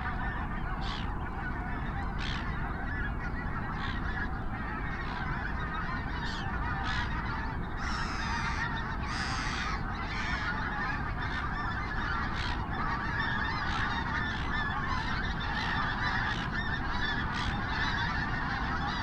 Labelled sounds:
Pink-footed Goose (Anser brachyrhynchus)